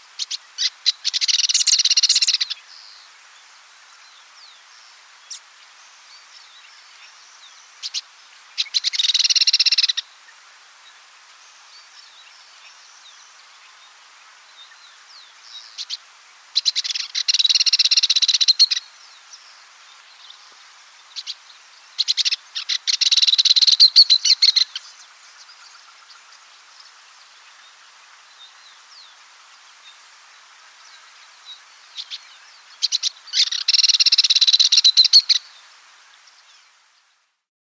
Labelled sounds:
Crag Chilia (Ochetorhynchus melanurus)
- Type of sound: song